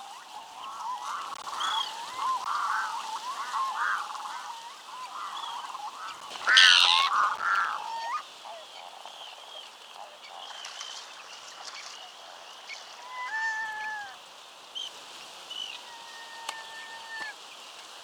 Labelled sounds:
Red-throated Loon (Gavia stellata)
- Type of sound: song